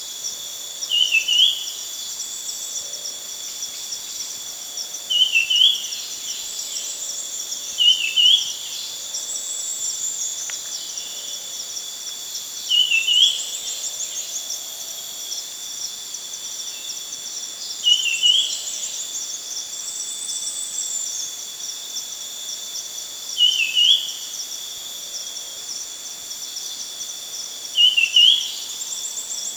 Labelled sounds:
Javan Black-capped Babbler (Pellorneum capistratum)
- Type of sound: song
- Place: Carita, Pandeglang Regency, Banten, Indonesia
- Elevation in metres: 100
- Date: 1997-11-21 07:00